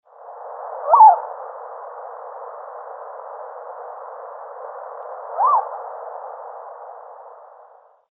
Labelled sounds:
Chucao Tapaculo (Scelorchilus rubecula)
- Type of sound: song
- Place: PN Lago Puelo, Chubut, Argentina